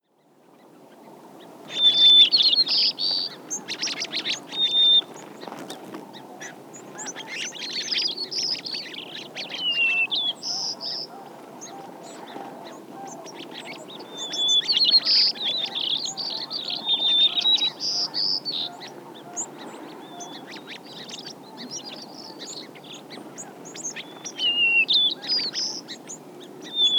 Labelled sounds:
White-crowned Sparrow (Zonotrichia leucophrys)
- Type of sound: call, song
- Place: Bosque del Apache NWR, United States
- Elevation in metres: 1400
- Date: 2017-11-03 7:54
- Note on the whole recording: A variety of White-crowned Sparrow songs and calls from a flock of about 30. Recorded with Marantz PMD 661 and Sennheiser ME 62 with Roché 24-inch parabola